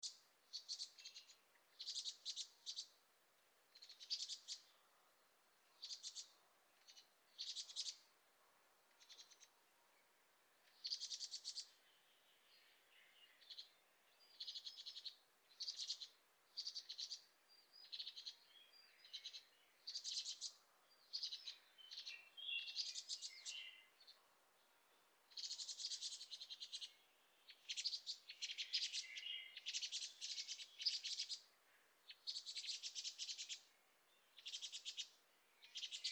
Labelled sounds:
Vinous-throated Parrotbill (Sinosuthora webbiana)
- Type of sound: call
- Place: Yexie, Songjiang, Shanghai, China
- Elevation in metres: 0
- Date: 2019-06-23 07:40